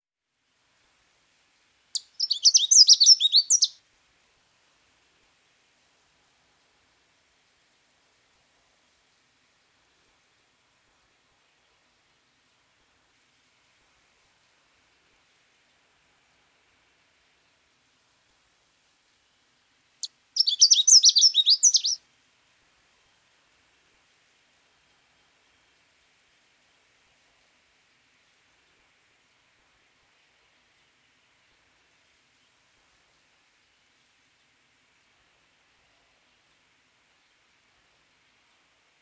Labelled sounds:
Canada Warbler (Cardellina canadensis)
- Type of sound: song
- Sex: male
- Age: adult
- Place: Del Mar Public Works, San Diego County, California, United States
- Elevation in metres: 0
- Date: 2023-06-12 10:46
- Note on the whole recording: vagrant